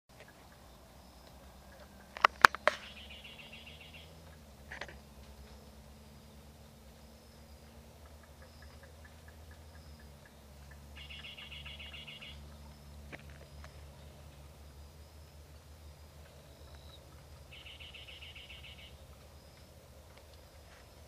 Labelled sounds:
Mangrove Vireo (Vireo pallens)
- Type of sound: call
- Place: Belize District, Belize
- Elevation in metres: 10
- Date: 2017-01-27 06:00